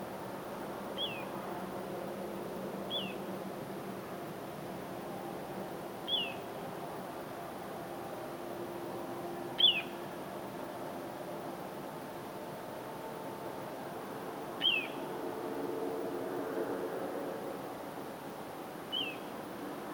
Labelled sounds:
Little Ringed Plover (Charadrius dubius)
- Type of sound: nocturnal flight call
- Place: Saint-Rambert-d'Albon, Drôme, Auvergne-Rhône-Alpes, France
- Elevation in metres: 160
- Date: 2020-03-29 00:30